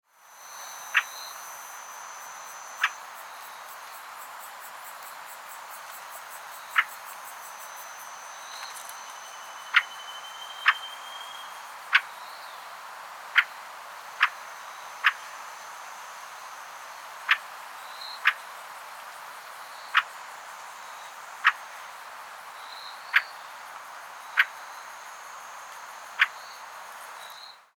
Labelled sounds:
Brown-crowned Tchagra (Tchagra australis)
- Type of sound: call
- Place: Samala Camp, Manu Gate North Luangwa NP, Northern Province, Zambia
- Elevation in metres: 1200
- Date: 2021-03-07 00:00